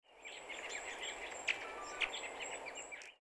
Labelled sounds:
Red Crossbill (Loxia curvirostra)
- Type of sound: call, chitter call
- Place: Gmina Lipowiec Kościelny, Mława County, Masovian Voivodeship, Poland
- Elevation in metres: 160
- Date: 2014-02-04 12:00